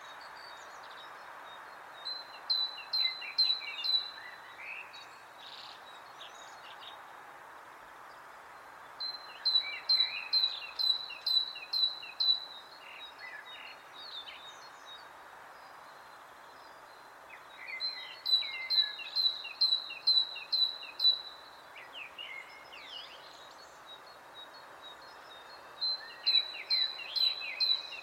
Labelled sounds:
Great Tit (Parus major)